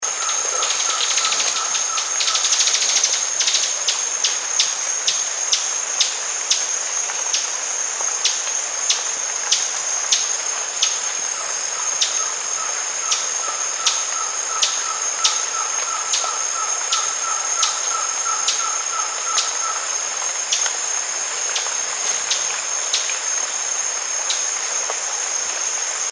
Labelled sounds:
Fiery Topaz (Topaza pyra)
- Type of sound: call
- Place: Shiripuno Amazon Lodge, Huaorani reserve, border of Orellana and Pastaza, Ecuador
- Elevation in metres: 220
- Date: 2007-05-08 09:18
- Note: Male. Calls given in flight while feeding at a flowering epiphyte